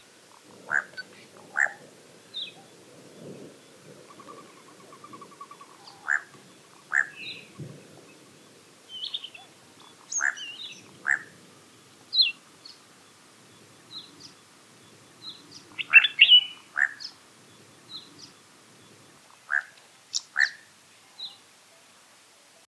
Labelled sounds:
Bokmakierie (Telophorus zeylonus)
- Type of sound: duet
- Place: City of Matlosana (near Klerksdorp), Southern DC, North West, South Africa
- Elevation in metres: 1400
- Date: 2021-03-21 15:30